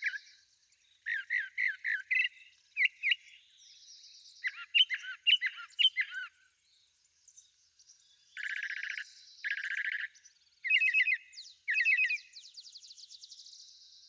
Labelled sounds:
Northern Mockingbird (Mimus polyglottos)
- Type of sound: song